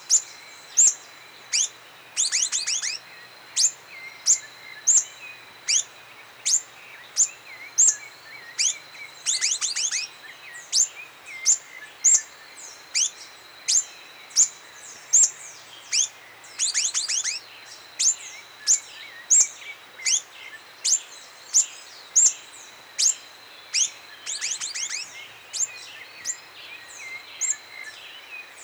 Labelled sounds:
Saw-billed Hermit (Ramphodon naevius)
- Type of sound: song